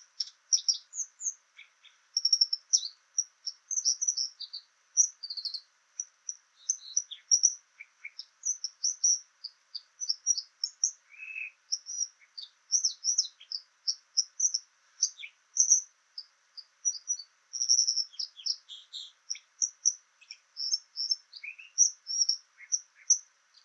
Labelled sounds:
White-throated Dipper (Cinclus cinclus)
- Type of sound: song